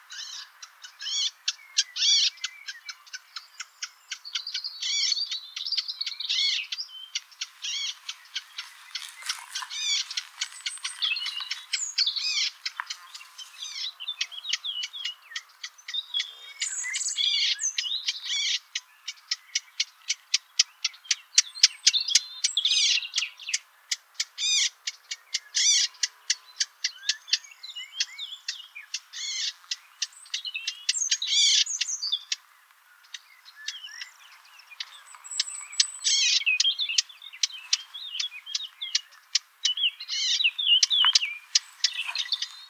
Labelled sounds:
Eurasian Blackcap (Sylvia atricapilla)
- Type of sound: alarm call, call
- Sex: male
- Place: Roccalbegna, Grosseto, Tuscany, Italy
- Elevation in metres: 550
- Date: 2014-03-30 16:30